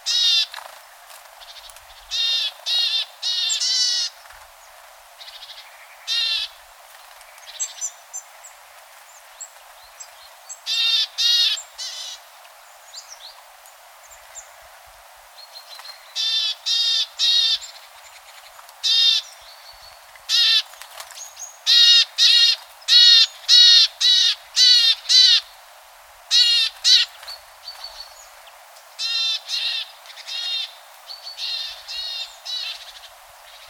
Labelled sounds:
Willow Tit (Poecile montanus)